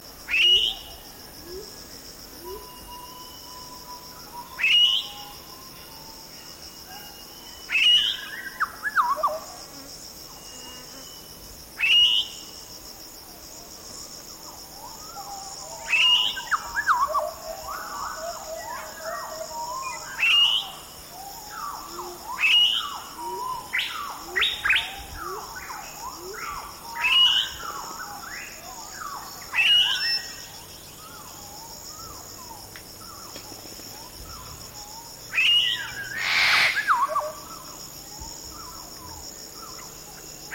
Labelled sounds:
Golden Myna (Mino anais)
- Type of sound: song
- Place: Tangguh, West Papua, Indonesia
- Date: 2002-03-25 06:50